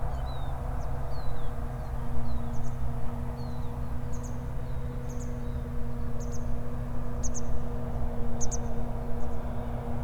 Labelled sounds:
Grey Wagtail (Motacilla cinerea)
- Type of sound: flight call
- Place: Tzummarum, Waadhoeke, Friesland, Netherlands
- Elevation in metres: 0
- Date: 2023-10-02 08:30